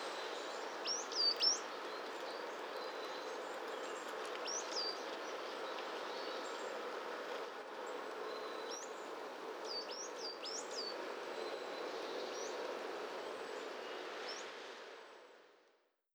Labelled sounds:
Coal Tit (Periparus ater)
- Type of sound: call